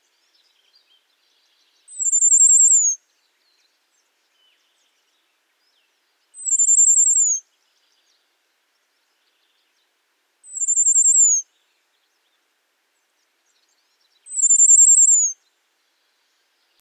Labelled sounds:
Great Inca Finch (Incaspiza pulchra)
- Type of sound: song